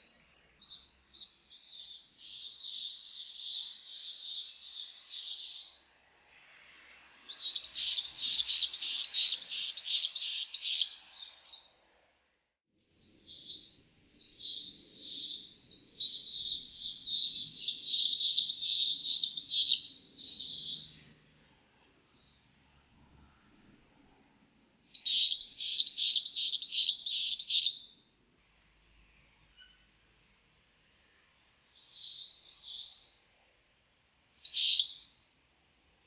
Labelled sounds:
Pallid Swift (Apus pallidus)
- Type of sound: call